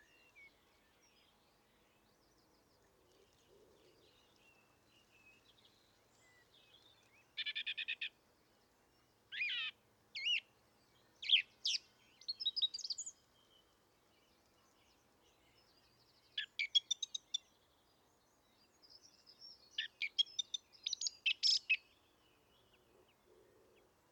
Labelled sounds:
Song Thrush (Turdus philomelos)
- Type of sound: song